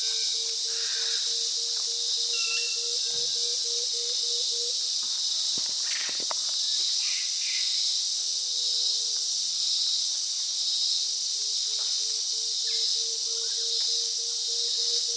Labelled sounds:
Stephan's Emerald Dove (Chalcophaps stephani)
- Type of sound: call